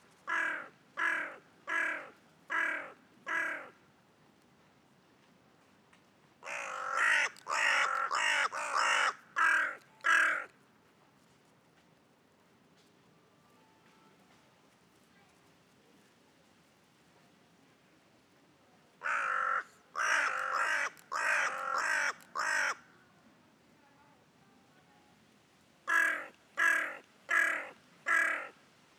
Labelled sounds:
Carrion Crow (Corvus corone)
- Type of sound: alarm call
- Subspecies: corone
- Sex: female, male
- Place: Roseraie, Jardin des plantes, Paris, Île-de-France, France
- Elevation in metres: 40
- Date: 2019-06-30 09:30
- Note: Dispute between Alice and Bob and their neighbours Chad and Daphne who are trespassing on their territory. Distance: 1-3m Equipment: Tascam DR-100mkIII + Sennheiser ME66/K6 + Rycote Super Softie Edits: none